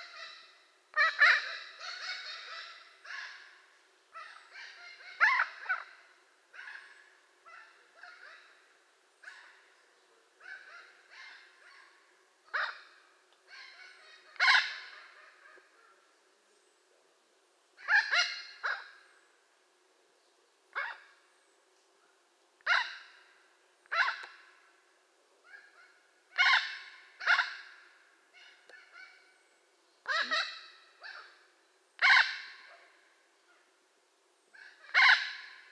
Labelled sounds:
Thick-billed Parrot (Rhynchopsitta pachyrhyncha)
- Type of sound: call